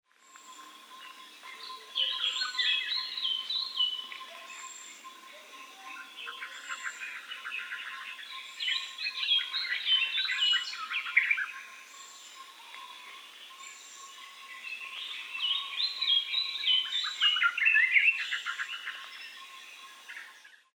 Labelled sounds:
White-browed Crombec (Sylvietta leucophrys)
- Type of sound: song
- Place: The Neck, Bwindi NP, Kinkiizi, Kanungu, Western Region, Uganda
- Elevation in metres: 1500
- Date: 2015-02-28 14:10